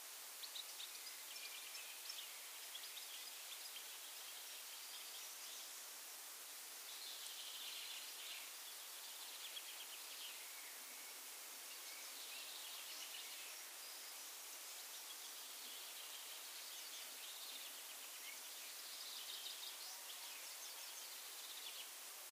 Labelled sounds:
European Goldfinch (Carduelis carduelis)